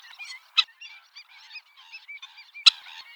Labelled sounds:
Little Tern (Sternula albifrons)
- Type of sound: call
- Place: Castiglione della Pescaia, Provincia di Grosseto, Toscana, Italy
- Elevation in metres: 0
- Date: 2015-06-01 09:30